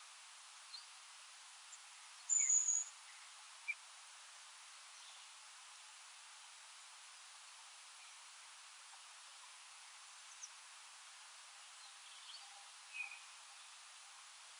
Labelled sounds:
Long-tailed Tit (Aegithalos caudatus)
- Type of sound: call